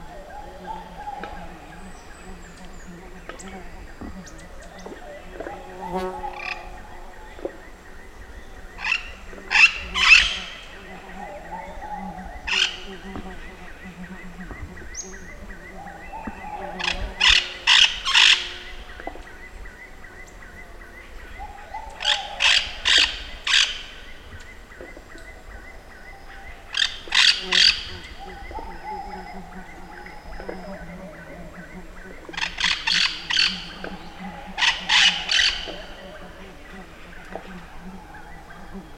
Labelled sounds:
Short-tailed Parrot (Graydidascalus brachyurus)
- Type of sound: call